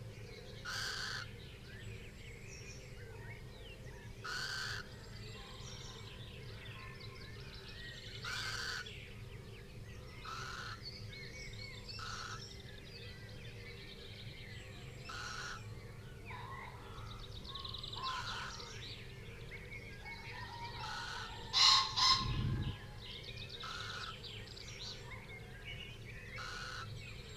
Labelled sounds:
Little Owl (Athene noctua)
- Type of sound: call